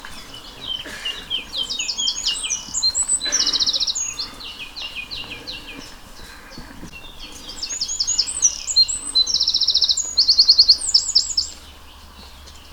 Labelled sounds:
Eurasian Wren (Troglodytes troglodytes)
- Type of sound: song
- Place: Agos-Vidalos, Hautes-Pyrénées, Languedoc-Roussillon Midi-Pyrénées, France
- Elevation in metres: 500
- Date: 2016-06-09 09:00
- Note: Recorded with Tascam DR05 and amplified parabole Wildtronics, mono model - Normalized with Audacity - Habitat : oak trees. During a training in ornithology in Pyrenean mountains. Calls of a seen young